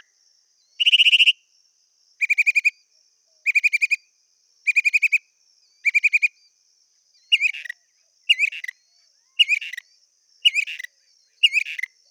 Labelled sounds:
Northern Mockingbird (Mimus polyglottos)